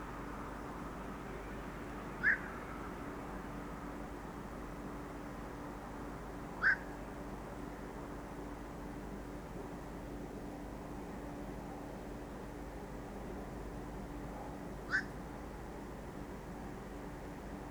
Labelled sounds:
Black-crowned Night Heron (Nycticorax nycticorax)
- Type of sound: nocturnal flight call
- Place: Moeskroen, Henegouwen, Waals Gewest, Belgium
- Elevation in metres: 40
- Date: 2020-10-22 21:30